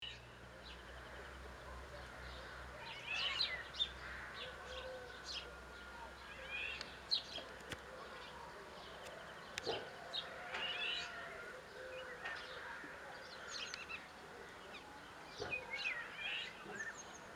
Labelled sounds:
Eurasian Golden Oriole (Oriolus oriolus)
- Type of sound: call, song
- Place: Toky, Pidvolochys'kyi district, Ternopil's'ka oblast, Ukraine
- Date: 2017-07-15 06:16